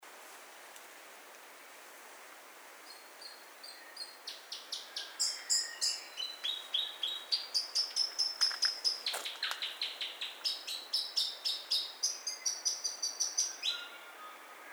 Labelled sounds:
South Island Robin (Petroica australis)
- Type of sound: song
- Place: Ulva Island, New Zealand
- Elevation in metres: 50
- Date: 2014-11-23 16:00
- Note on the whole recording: Natural song from an unseen bird near ground of native forest